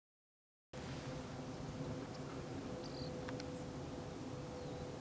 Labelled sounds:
Rock Wren (Salpinctes obsoletus)
- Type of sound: call
- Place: Santa Cruz, Santa Cruz County, California, United States
- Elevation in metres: 20
- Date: 2014-10-28 09:30